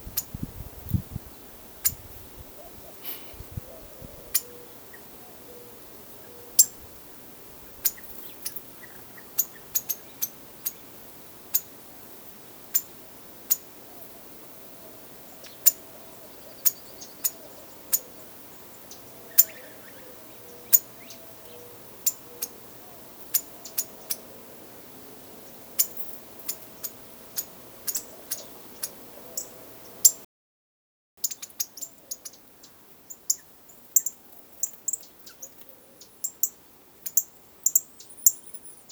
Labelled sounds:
Northern Cardinal (Cardinalis cardinalis)